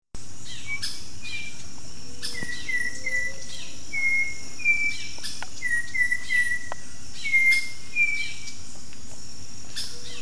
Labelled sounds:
Yellow-backed Oriole (Icterus chrysater)
- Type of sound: song
- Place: Gamboa rainforest reserve, Panama
- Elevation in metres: 5
- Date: 2018-01-21 07:30
- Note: bird not seen. was vocalizing naturally (no playback)